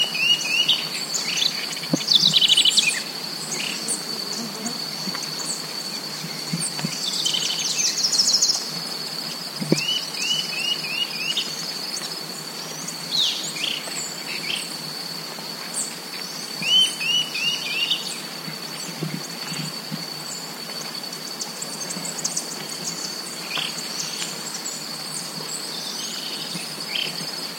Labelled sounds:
Yungas Tyrannulet (Phyllomyias weedeni)
- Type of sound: call